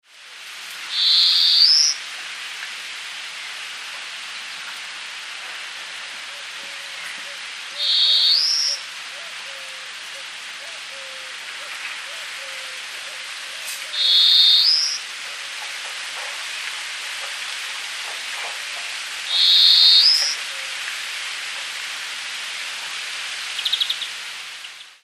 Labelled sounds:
European Greenfinch (Chloris chloris)
- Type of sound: call
- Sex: male
- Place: Cavallino-Treporti (near Ca' Savio), Province of Venice, Veneto, Italy
- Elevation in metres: 0
- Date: 2013-05-22 17:00